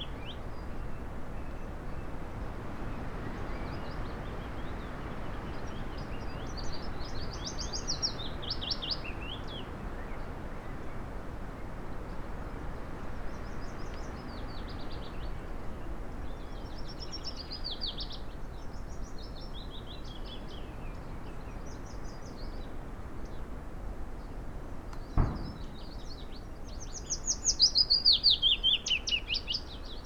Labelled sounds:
Willow Warbler (Phylloscopus trochilus)
- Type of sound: song